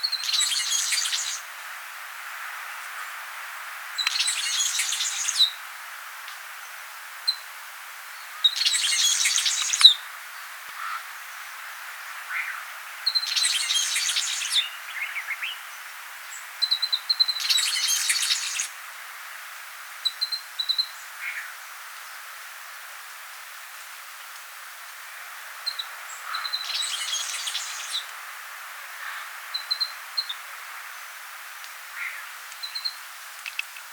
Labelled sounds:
Slender-billed Weaver (Ploceus pelzelni)
- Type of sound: song